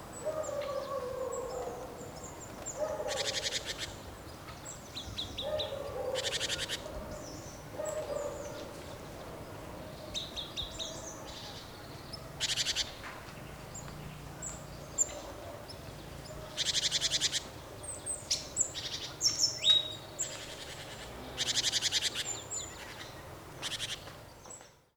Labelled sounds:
Great Tit (Parus major)
- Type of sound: alarm call